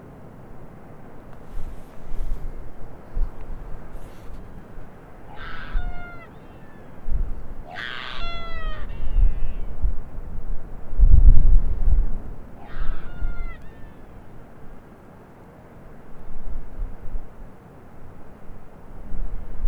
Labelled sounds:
Light-mantled Albatross (Phoebetria palpebrata)